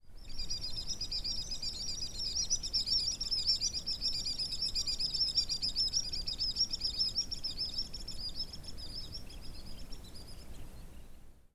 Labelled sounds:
Common Sandpiper (Actitis hypoleucos)
- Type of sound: song
- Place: Inishbofin, Galway, Ireland
- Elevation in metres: 10
- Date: 2014-04-19 06:30
- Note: A pair of Common Sandpipers indulging in 'song'. The recording was made in the early morning (0629hrs) during a mist that had enveloped Lough Tana (a regular breeding site) in the centre of Inishbofin. Given the date, I assume the birds were recently arrived from Africa. In a duet, the cyclical reeling of one is overlapped by the other